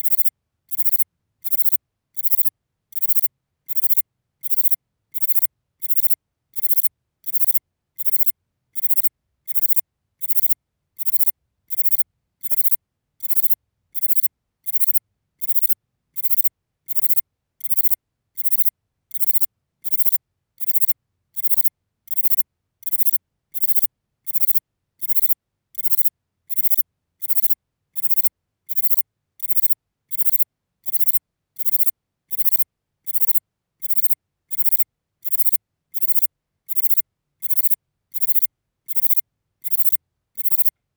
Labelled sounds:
Platycleis intermedia
- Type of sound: calling song